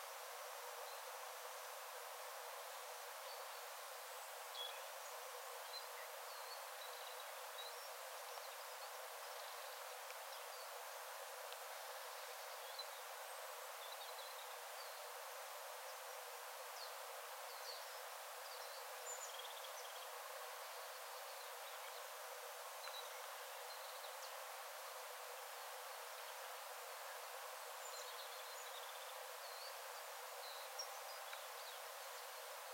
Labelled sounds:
Eurasian Jay (Garrulus glandarius)